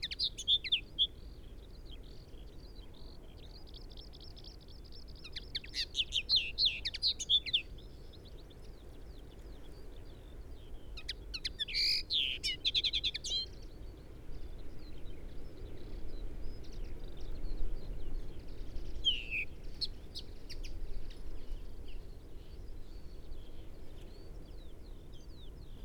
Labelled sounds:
Common Linnet (Linaria cannabina)
- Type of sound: song